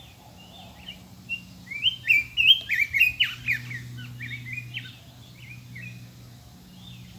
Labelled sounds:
Grey Whistler (Pachycephala simplex)
- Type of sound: song
- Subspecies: simplex
- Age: adult
- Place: Lee Point, Darwin Municipality, Northern Territory, Australia
- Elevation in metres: 10
- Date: 2021-08-16 08:47